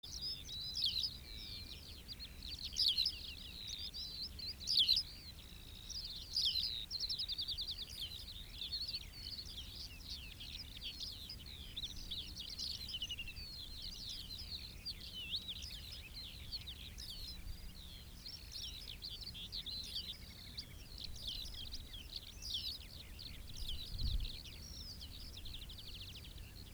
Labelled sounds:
Tawny Pipit (Anthus campestris)
- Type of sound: song
- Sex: male
- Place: Dombarovsky District, Orenburgskaya oblast, Russian Federation
- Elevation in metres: 280
- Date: 2014-05-18 06:00